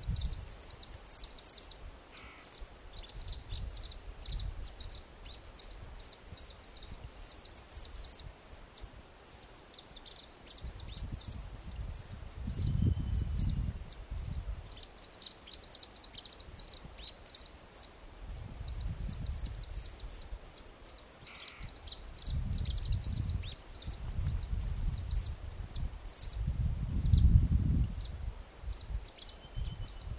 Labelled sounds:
Glossy Flowerpiercer (Diglossa lafresnayii)
- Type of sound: song